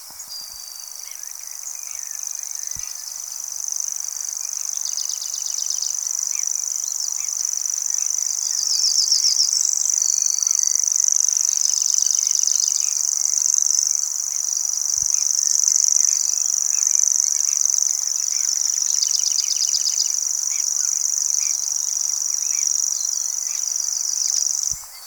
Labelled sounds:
Common Grasshopper Warbler (Locustella naevia)
- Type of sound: song
- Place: Gedser, Kroghage, Denmark
- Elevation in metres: 4
- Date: 2010-06-05 05:02